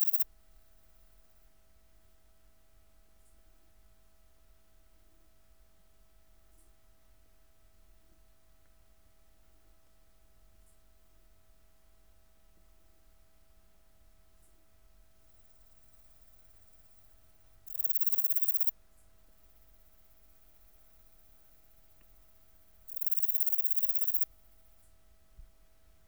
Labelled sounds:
Pyrenean Bush-cricket (Antaxius hispanicus)